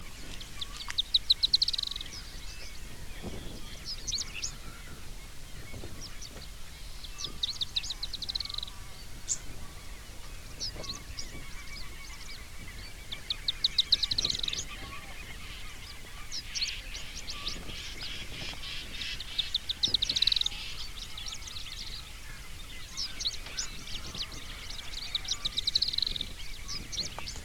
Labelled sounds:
Firewood-gatherer (Anumbius annumbi)
- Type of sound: song
- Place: Mostardas area, Rio Grande do Sul, Brazil
- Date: 2005-08-03 07:00
- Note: ID certainty 100%. (Archiv. tape 379 side B track 12 seq. B)